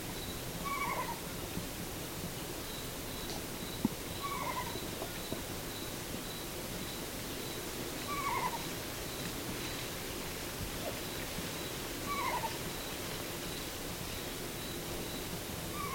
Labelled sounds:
Western Screech Owl (Megascops kennicottii)
- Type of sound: begging call